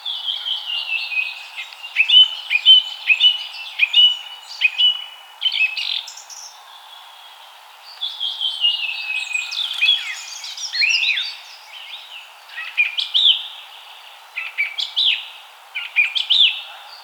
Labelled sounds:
Song Thrush (Turdus philomelos)
- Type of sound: song
- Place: Lesopark Shcholokovskiy Khutor (near Nizhnij Novgorod), Nizhny Novgorod Urban Okrug, Nizhegorodskaya oblast', Russian Federation
- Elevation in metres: 160
- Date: 2020-05-03 16:45